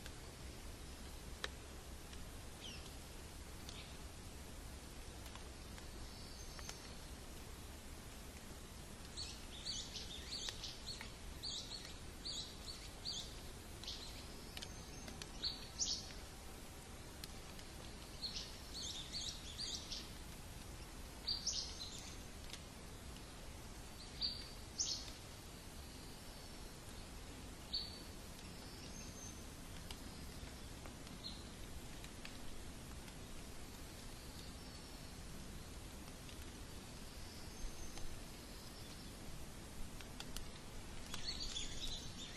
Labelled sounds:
Hammond's Flycatcher (Empidonax hammondii)
- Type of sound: call